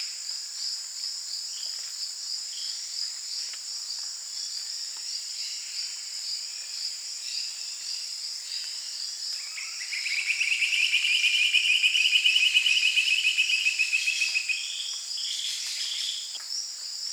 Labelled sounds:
Point-tailed Palmcreeper (Berlepschia rikeri)
- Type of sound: song